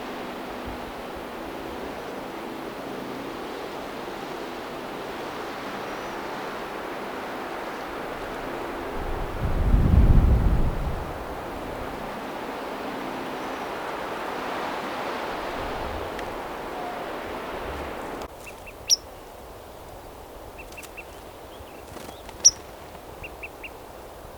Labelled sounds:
White-throated Sparrow (Zonotrichia albicollis)
- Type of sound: song